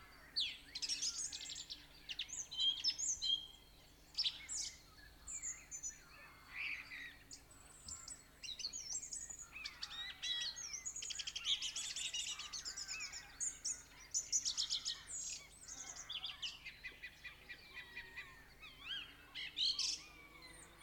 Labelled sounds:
Song Thrush (Turdus philomelos)